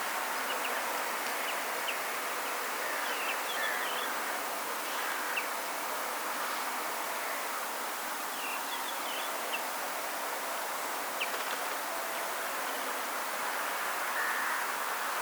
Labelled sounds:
Redwing (Turdus iliacus)
- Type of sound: song
- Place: Zwevegem, West-Vlaanderen, Vlaanderen, Belgium
- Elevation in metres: 60
- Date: 2016-03-05 11:00
- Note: recorded this unknown bird song while monitoring migrating birds in an area consisting of mixed woodland, pastures and agricultural fields. Bird located quiet far away and song recorded twice at time 0:3 secs and 0:8.5 secs, chaffin calls in the background/flying overhead. Never heard back again later. Certainly common species but cannot put my finger on it, any help greatly appreciated!!!